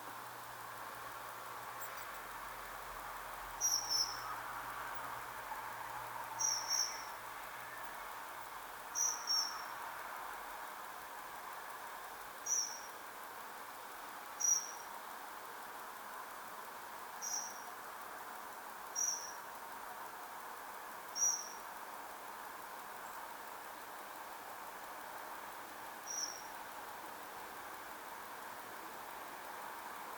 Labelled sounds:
Dunnock (Prunella modularis)
- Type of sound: call
- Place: Bielefeld, Sieben Hügel (near Bielefeld), Detmold, Nordrhein-Westfalen, Germany
- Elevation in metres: 140
- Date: 2020-09-16 06:45
- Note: Audiomoth v1.1.0 Noise reduction -5db